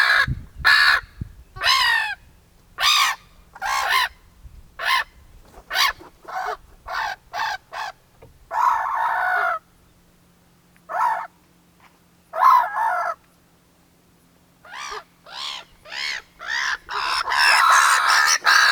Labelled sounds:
Black-headed Gull (Chroicocephalus ridibundus)